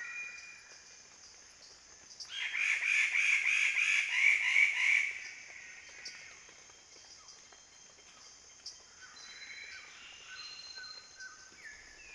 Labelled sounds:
Standardwing (Semioptera wallacii)
- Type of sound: song